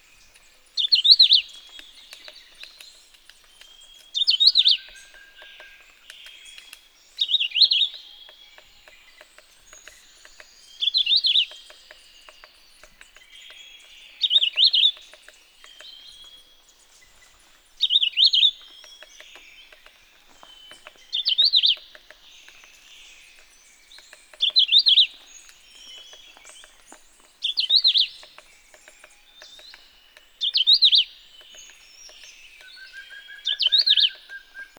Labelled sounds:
Dusky-capped Greenlet (Pachysylvia hypoxantha)
- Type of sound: song